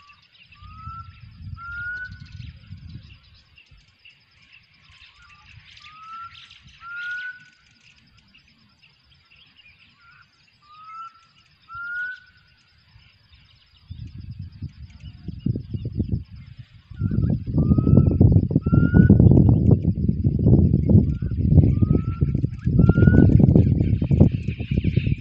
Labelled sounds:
Black Cuckoo (Cuculus clamosus)
- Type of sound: song